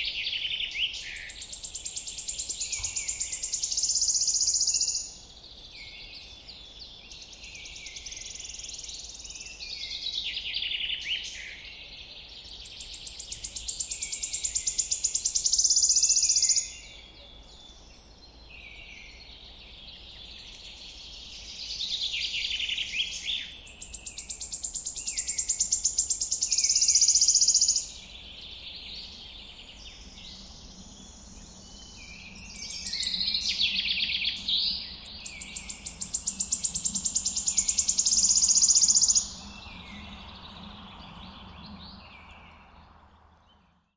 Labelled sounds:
Wood Warbler (Phylloscopus sibilatrix)
- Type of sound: song